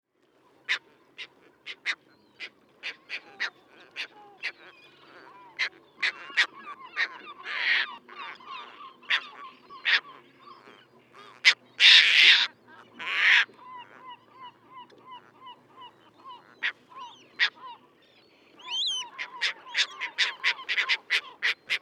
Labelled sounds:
Caspian Tern (Hydroprogne caspia)
- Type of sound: alarm call
- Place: Lake Vänern, Västra Götaland, Sweden
- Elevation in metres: 40
- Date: 2018-07-16 18:44